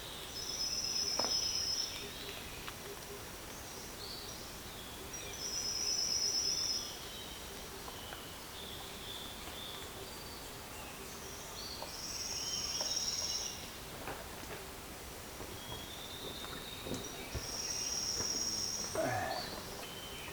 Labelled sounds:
Pale-legged Leaf Warbler (Phylloscopus tenellipes)
- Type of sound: song